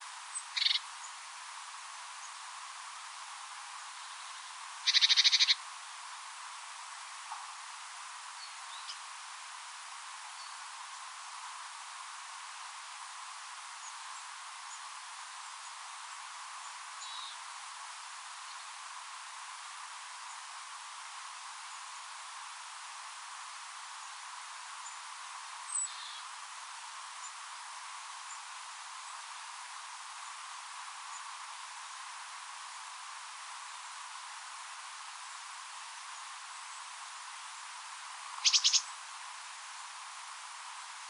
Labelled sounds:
Great Tit (Parus major)
- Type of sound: call
- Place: Siebentischwald, Augsburg, Bavarian Swabia, Bavaria, Germany
- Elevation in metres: 500
- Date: 2014-12-16 08:30